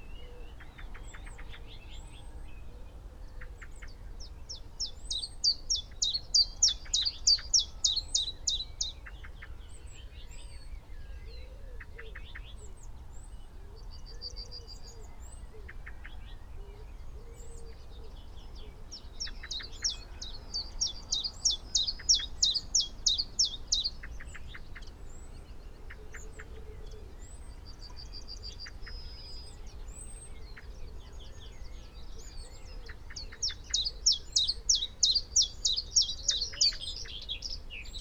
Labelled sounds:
Common Chiffchaff (Phylloscopus collybita)